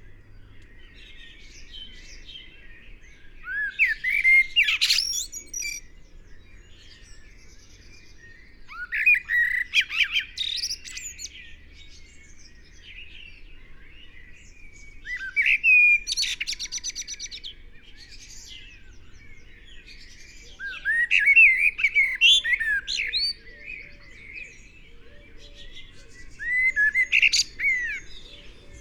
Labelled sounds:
Common Blackbird (Turdus merula)
- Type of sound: song